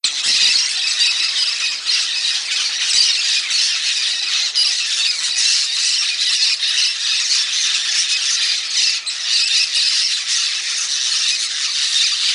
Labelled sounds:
Plain Parakeet (Brotogeris tirica)
- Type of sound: flight call, song
- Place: Vidal Ramos, Santa Catarina, Brazil
- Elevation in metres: 360
- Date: 2012-04-14 11:15